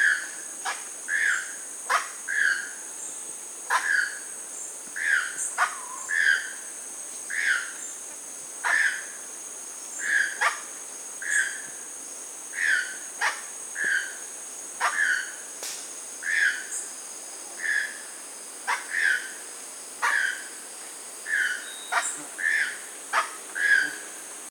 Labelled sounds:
Baudo Oropendola (Psarocolius cassini)
- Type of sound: call